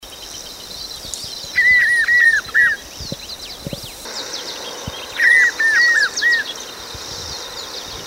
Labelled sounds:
Chaco Puffbird (Nystalus striatipectus)
- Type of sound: song
- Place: Las Maderas, Jujuy, Argentina
- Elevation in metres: 500
- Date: 2009-03-15
- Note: Two birds duetting